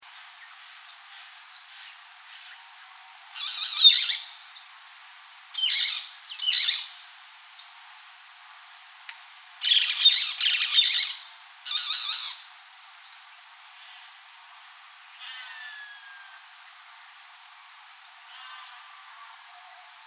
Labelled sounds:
Boat-billed Flycatcher (Megarynchus pitangua)
- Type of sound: Social
- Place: Finca San Jorge, Morelia/Caquetá, Colombia
- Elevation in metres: 240
- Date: 2018-12-28 11:00